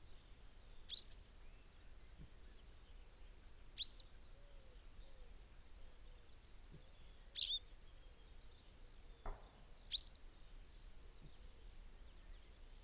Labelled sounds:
Western Yellow Wagtail (Motacilla flava)